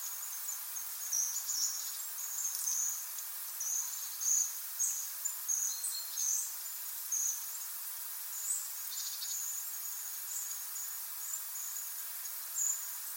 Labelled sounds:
Eurasian Treecreeper (Certhia familiaris)
- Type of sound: call
- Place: Heiligenberganlage, Heidelberg, Germany
- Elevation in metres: 400
- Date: 2021-11-23 09:33
- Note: In this habitat, this species occurs throughout the year and sometimes competes for food space with its counterpart Certhia brachydactyla